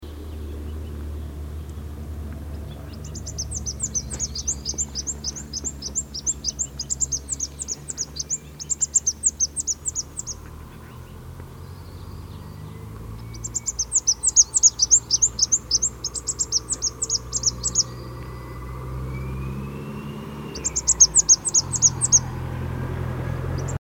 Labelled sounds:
Fire-tailed Sunbird (Aethopyga ignicauda)
- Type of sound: song
- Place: Sela pass area, Arrunachal Pradesh, India
- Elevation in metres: 4000
- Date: 2019-04-25 06:00